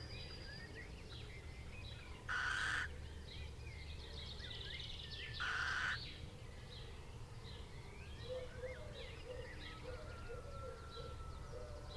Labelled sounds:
Little Owl (Athene noctua)
- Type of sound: call